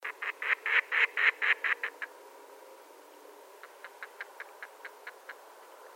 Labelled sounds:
Crested Duck (Lophonetta specularioides)
- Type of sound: call
- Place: Lago Chungara, PN Lauca, XV Region, Chile
- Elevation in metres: 4600
- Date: 2015-04-29 10:00